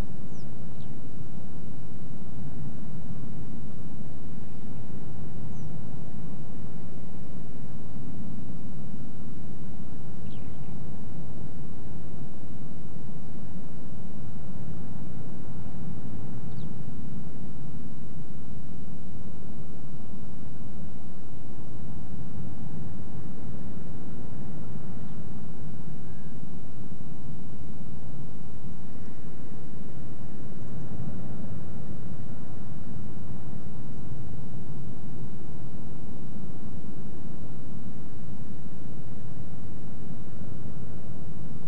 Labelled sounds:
Eurasian Skylark (Alauda arvensis)
- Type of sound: flight call